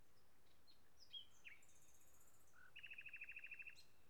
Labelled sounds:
Common Nightingale (Luscinia megarhynchos)
- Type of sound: song
- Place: Verrone, Biella, Piedmont, Italy
- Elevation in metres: 260
- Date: 2014-05-20 08:00